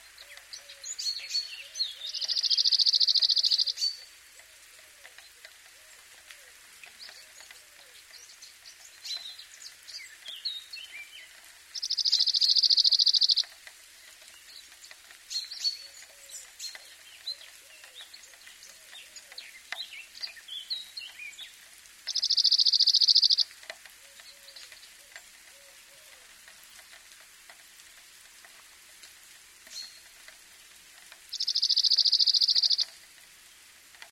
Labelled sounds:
Cirl Bunting (Emberiza cirlus)
- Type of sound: song